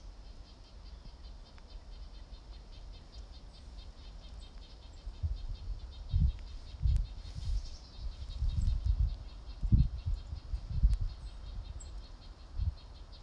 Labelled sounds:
Red-breasted Nuthatch (Sitta canadensis)
- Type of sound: call
- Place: Ayres Farms, Private, United States
- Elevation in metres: 120
- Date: 2022-12-28 08:00
- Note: Nuthatch calling in pines with CACH calling in background